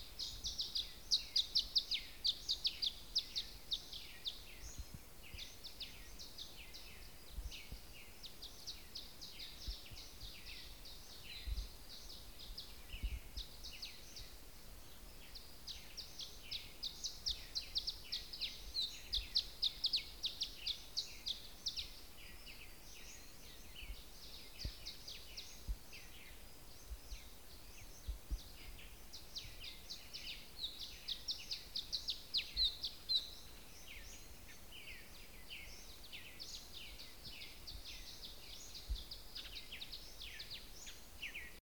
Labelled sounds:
Violet-green Swallow (Tachycineta thalassina)